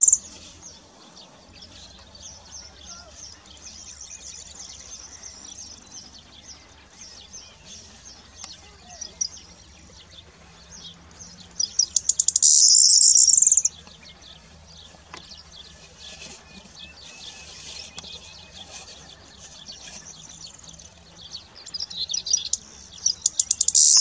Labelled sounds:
Corn Bunting (Emberiza calandra)
- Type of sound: song
- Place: Beni Hamidene, Mila Province, Algeria
- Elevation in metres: 340
- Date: 2016-04-15 18:47